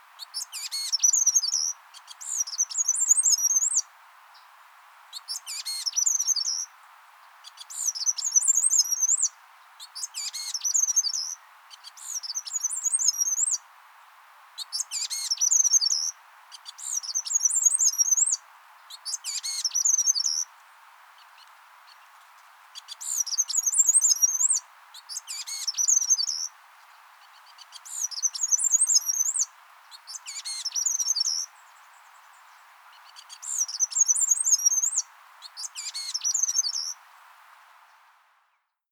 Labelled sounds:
Mountain Wren (Troglodytes solstitialis)
- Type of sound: song
- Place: Provincia de Napo, Ecuador
- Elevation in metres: 3400
- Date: 2017-09-13 10:00